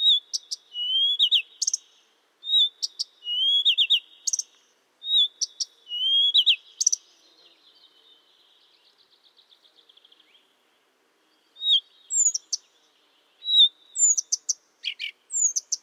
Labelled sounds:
Blyth's Reed Warbler (Acrocephalus dumetorum)
- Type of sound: song